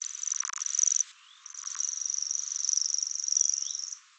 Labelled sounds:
Common Grasshopper Warbler (Locustella naevia)
- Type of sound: song
- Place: Westbroek, De Bilt, Utrecht, Netherlands
- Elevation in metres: 0
- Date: 2015-04-17 14:53